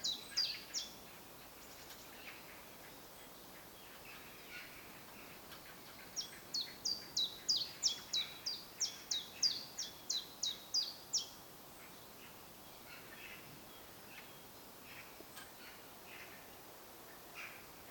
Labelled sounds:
Common Chiffchaff (Phylloscopus collybita)